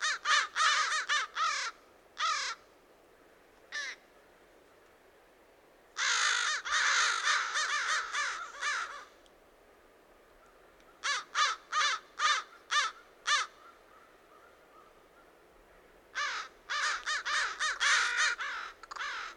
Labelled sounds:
American Crow (Corvus brachyrhynchos)
- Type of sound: call